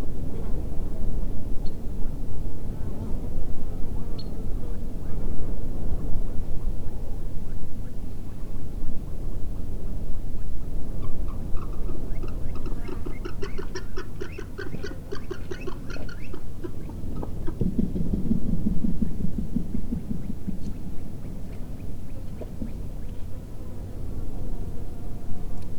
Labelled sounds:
Andean Goose (Chloephaga melanoptera)
- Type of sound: call